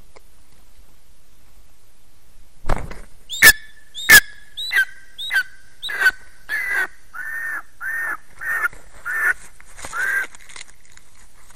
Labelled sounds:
Lesser Spotted Eagle (Clanga pomarina)